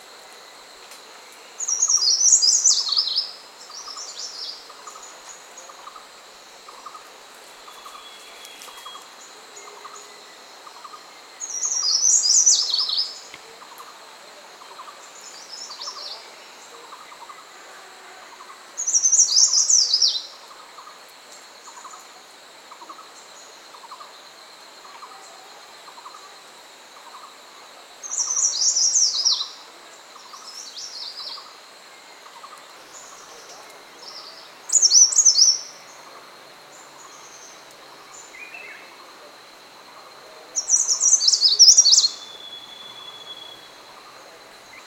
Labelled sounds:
Kloss's Leaf Warbler (Phylloscopus ogilviegranti)
- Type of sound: song
- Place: Ta Nung (near Thành phố Đà Lạt), Thành phố Đà Lạt, Lâm Đồng, Vietnam
- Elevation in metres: 1200
- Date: 2018-03-28 09:00
- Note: In middle storey of broadleaf evergreen area on slope above the valley